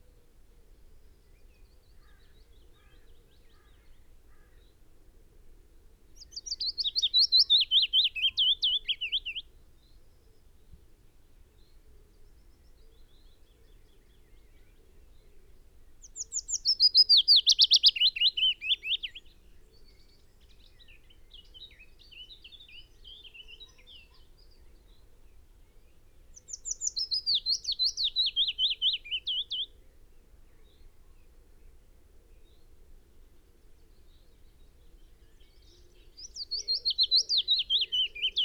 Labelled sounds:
Willow Warbler (Phylloscopus trochilus)
- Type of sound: song